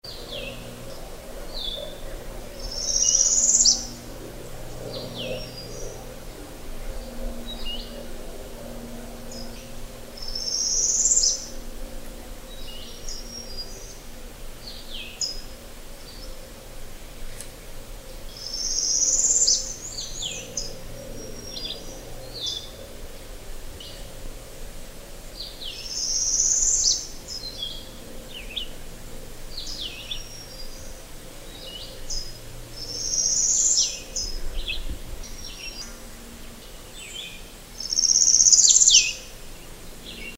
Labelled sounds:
Northern Parula (Setophaga americana)
- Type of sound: song
- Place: White Oak Sinks, Great Smoky Mountains National Park, Tennessee, United States
- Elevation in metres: 500
- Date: 2011-05-25